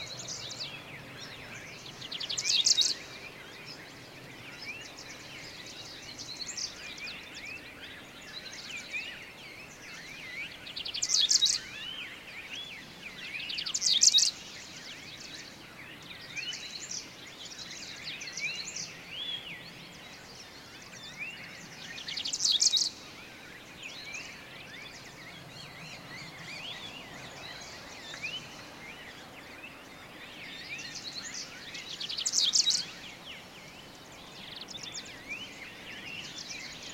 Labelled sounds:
Cinnamon-breasted Bunting (Emberiza tahapisi)
- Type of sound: song
- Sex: male
- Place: Tawi Atair, Dhofar Governorate, Oman
- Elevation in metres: 600
- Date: 2023-11-04 10:00
- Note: Recorded in the Sink Hole. Several males Emberiza tahapisi Singing. For comparison with XC864513. Same birds, same place, same settings & same editing +6dB. This record was recorded in mono XC864513 in stereo